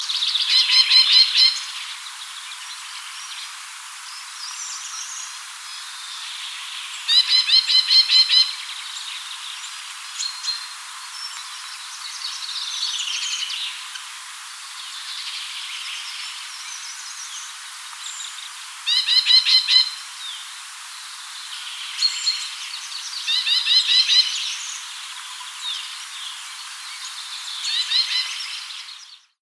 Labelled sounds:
Krüper's Nuthatch (Sitta krueperi)
- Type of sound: call
- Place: Lesbos Prefecture, North Aegean, Egeo, Greece
- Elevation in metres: 30
- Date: 2014-04-27 10:00
- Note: same bird as XC176945, Turkish/Calabrian Pine (Pinus brutia) forest at sea level